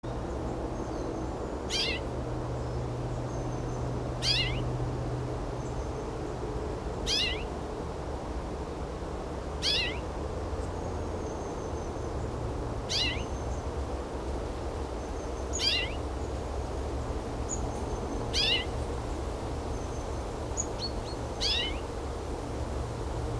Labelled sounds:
Common Rosefinch (Carpodacus erythrinus)
- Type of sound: alarm call
- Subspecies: erythrinus
- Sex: female
- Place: Cheboksary, Gorod Cheboksary, Chuvashia, Russian Federation
- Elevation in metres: 180
- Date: 2019-07-03 10:30